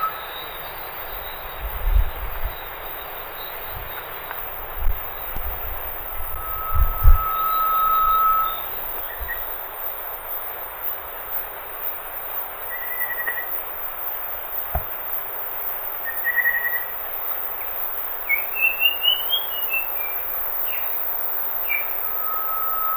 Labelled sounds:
Black-crowned Pitta (Erythropitta ussheri)
- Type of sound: song